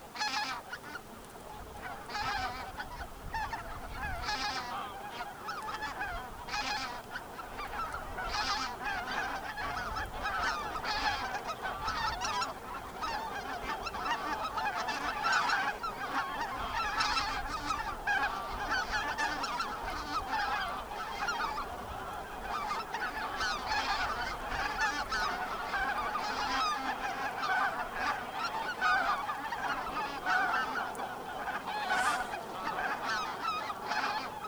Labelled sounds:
Greater White-fronted Goose (Anser albifrons)
- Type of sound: call
- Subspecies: albifrons
- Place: Pátka, Székesfehérvár District, Fejér, Hungary
- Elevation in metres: 120
- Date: 2011-11-12 12:30
- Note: Not modified. On a reservoir, the geese were swimming on the water